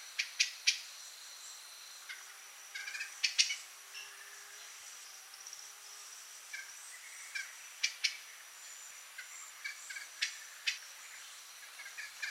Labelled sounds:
Red-crowned Ant Tanager (Habia rubica)